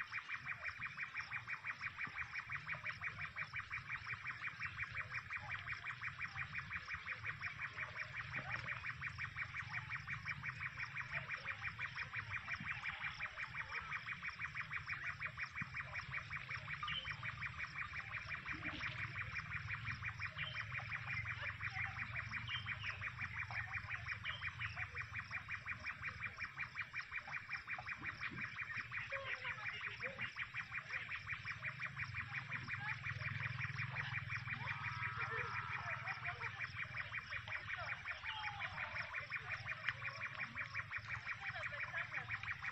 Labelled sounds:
Slender-tailed Nightjar (Caprimulgus clarus)
- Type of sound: song